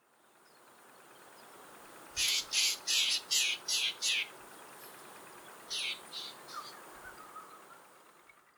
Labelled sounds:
Black Drongo (Dicrurus macrocercus)
- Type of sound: call
- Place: Donkoi, Vientiane Prefecture, Laos
- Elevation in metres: 160
- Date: 2024-03-04 07:30
- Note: Calling before or on take off and again in flight